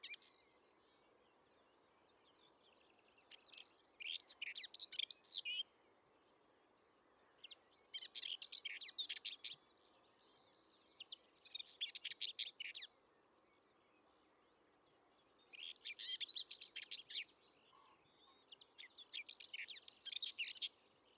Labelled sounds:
Common Whitethroat (Curruca communis)
- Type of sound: song